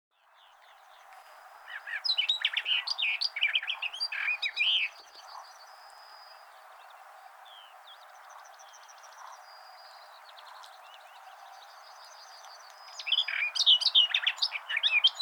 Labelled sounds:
Barred Warbler (Curruca nisoria)
- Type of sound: song
- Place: Gmina Żuromin (near Młudzyn), żuromiński, mazowieckie, Poland
- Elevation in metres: 120
- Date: 2016-05-05 10:00